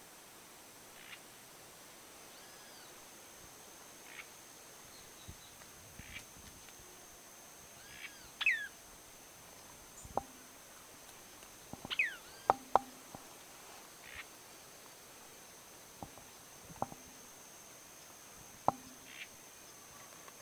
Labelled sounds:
Large Elaenia (Elaenia spectabilis)
- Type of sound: call